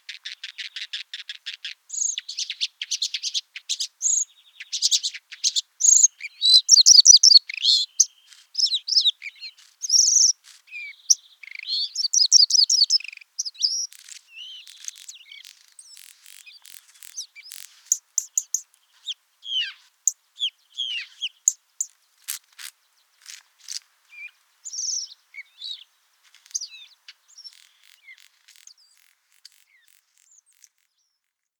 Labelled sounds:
Bluethroat (Luscinia svecica)
- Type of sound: song